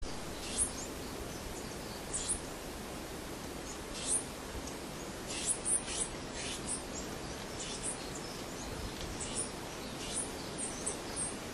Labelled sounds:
White-browed Hemispingus (Kleinothraupis auricularis)
- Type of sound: call
- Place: Paty Trail, Huanuco, Peru
- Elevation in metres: 2800
- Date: 2006-06-03 12:18